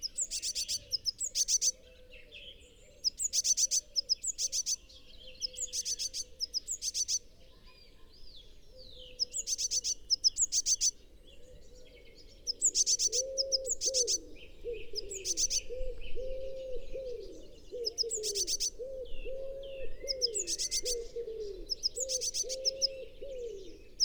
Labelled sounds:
Eurasian Blue Tit (Cyanistes caeruleus)
- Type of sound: call